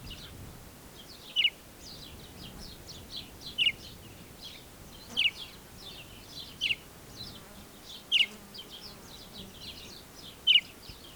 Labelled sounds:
Desert Sparrow (Passer simplex)